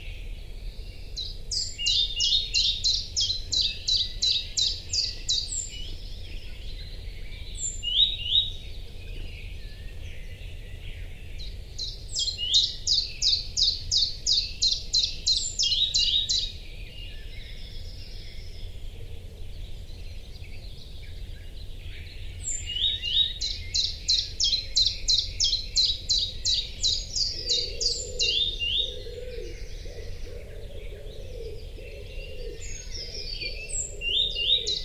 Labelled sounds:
Common Chiffchaff (Phylloscopus collybita)
- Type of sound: song